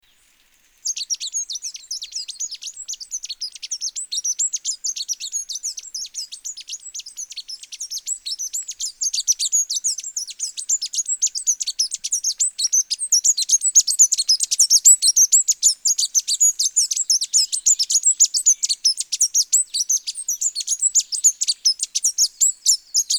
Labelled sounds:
Plushcap (Catamblyrhynchus diadema)
- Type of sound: song
- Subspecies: diadema
- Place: Gualaquiza-Sigsig Road, east of Chiguinda, Morona-Santiago, Ecuador
- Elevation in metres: 2900
- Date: 2011-08-17 09:00
- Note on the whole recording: response to playback from one of a pair. Picture by Roger Ahlman: